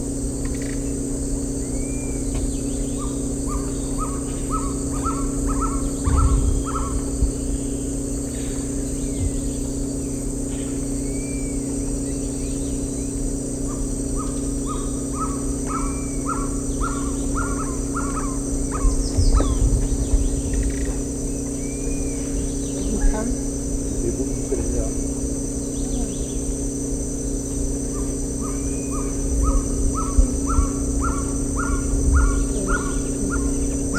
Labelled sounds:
Amazonian Trogon (Trogon ramonianus)
- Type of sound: duet